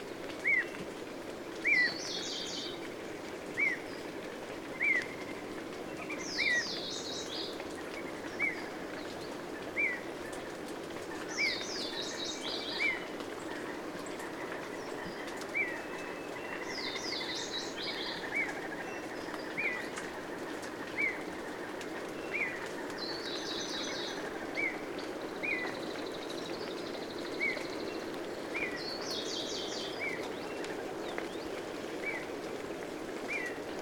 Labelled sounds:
Smoky Bush Tyrant (Myiotheretes fumigatus)
- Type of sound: dawn song